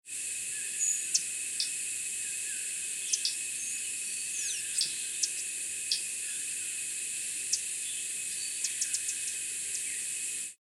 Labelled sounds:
Golden-hooded Tanager (Stilpnia larvata)